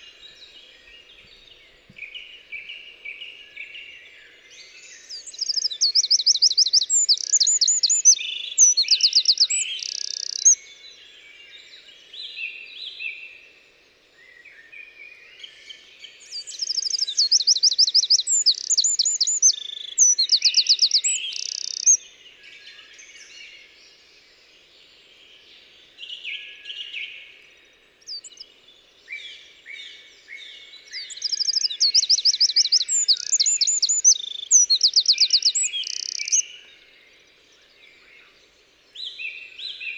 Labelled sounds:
Eurasian Wren (Troglodytes troglodytes)
- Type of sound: song